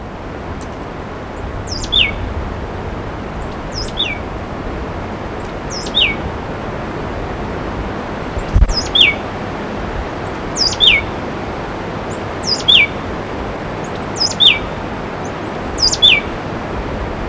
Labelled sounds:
Grey-breasted Wood Wren (Henicorhina leucophrys)
- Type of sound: call
- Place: San Pedro (i.e. Cock of the Rock Lodge), Manu Road (1500-1700), Peru
- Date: 2001-10-15